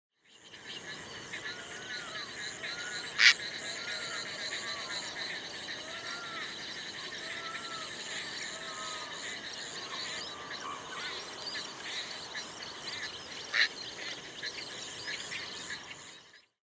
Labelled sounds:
Intermediate Egret (Ardea intermedia)
- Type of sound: call
- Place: Bundala Ramsar Wetland, Sri Lanka
- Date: 2016-03-27 5:45